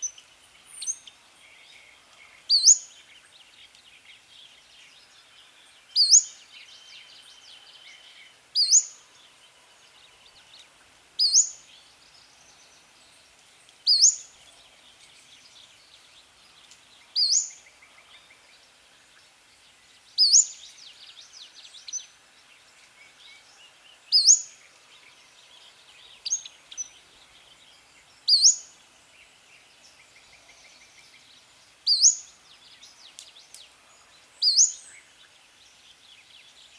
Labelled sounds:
Pacific-slope Flycatcher (Empidonax difficilis)